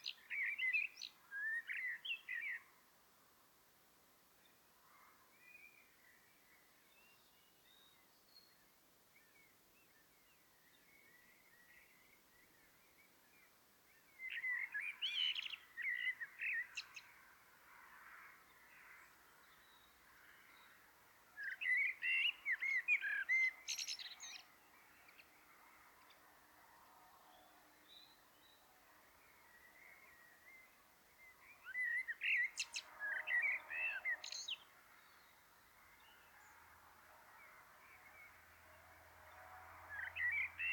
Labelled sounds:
Common Blackbird (Turdus merula)
- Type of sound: song